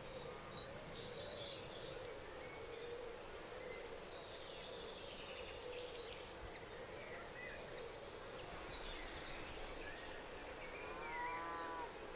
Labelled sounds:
Yellowhammer (Emberiza citrinella)
- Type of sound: song